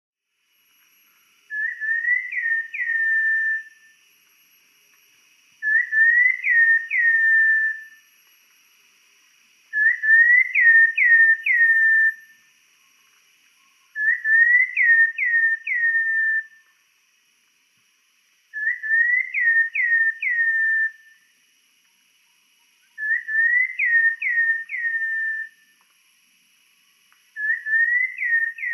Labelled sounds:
Large Wren-Babbler (Turdinus macrodactylus)
- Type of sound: song
- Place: Blau trail. Taman Negara, Pahang, Malaysia
- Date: 2014-06-02 07:30